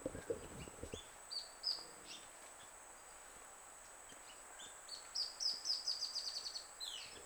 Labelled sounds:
Dot-winged Antwren (Microrhopias quixensis)
- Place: Buenaventura, Valle del Cauca, Colombia
- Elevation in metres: 90
- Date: 2022-12-29 09:30